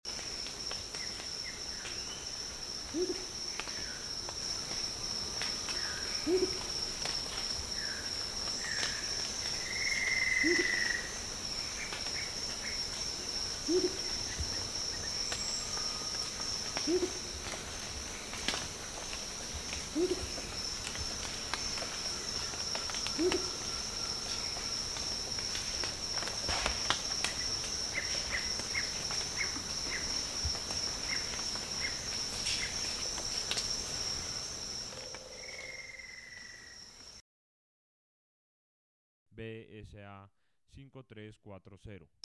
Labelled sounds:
Amazonian Motmot (Momotus momota)